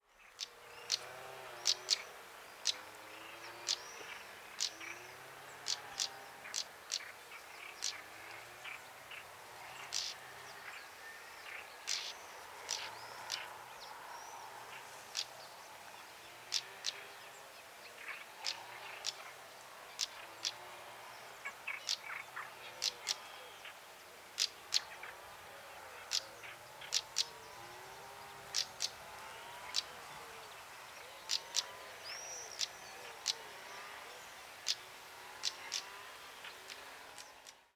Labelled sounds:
European Stonechat (Saxicola rubicola)
- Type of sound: alarm call
- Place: Bergantiños (near Laxe), A Coruña, Galicia, Spain
- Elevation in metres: 0
- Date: 2017-07-05 10:00